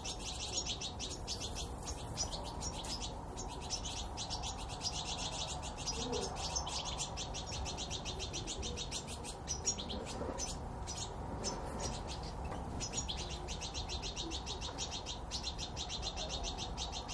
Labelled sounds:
European Goldfinch (Carduelis carduelis)